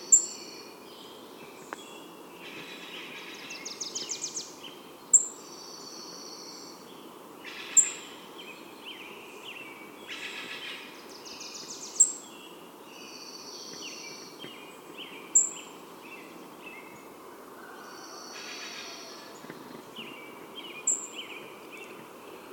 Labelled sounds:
Pacific-slope Flycatcher (Empidonax difficilis)
- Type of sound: call